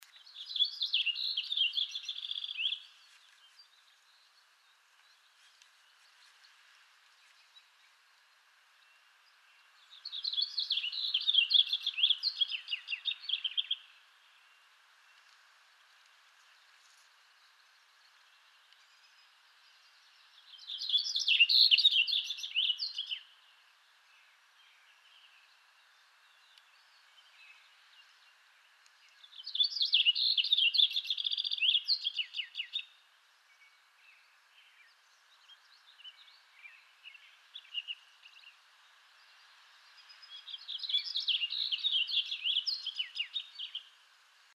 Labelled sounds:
Cassin's Finch (Haemorhous cassinii)
- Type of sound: imitation, song
- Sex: male
- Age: adult
- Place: Diamondfield Jack Campground, South Hills, Sawtooth National Forest, Cassia County, Idaho, United States
- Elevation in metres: 2100
- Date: 2018-06-14 07:25